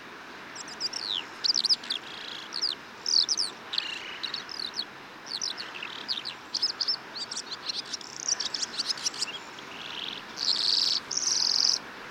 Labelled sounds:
Calandra Lark (Melanocorypha calandra)
- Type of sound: song